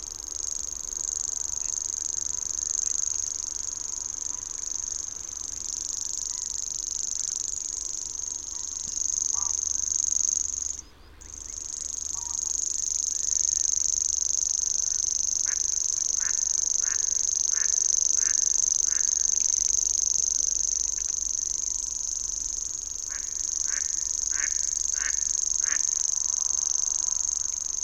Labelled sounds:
Common Grasshopper Warbler (Locustella naevia)
- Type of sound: song